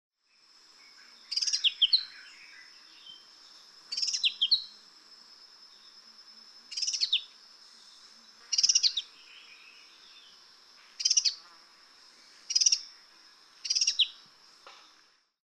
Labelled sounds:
Purple-banded Sunbird (Cinnyris bifasciatus)
- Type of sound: call
- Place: Kasanka National Park, Northern Province, Zambia
- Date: 2016-09-22 17:00